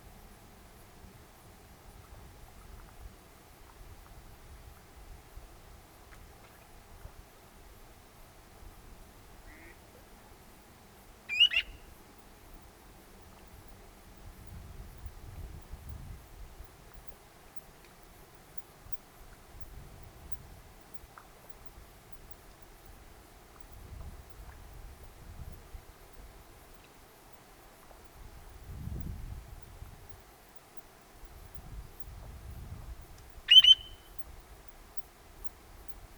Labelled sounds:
Terek Sandpiper (Xenus cinereus)
- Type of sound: call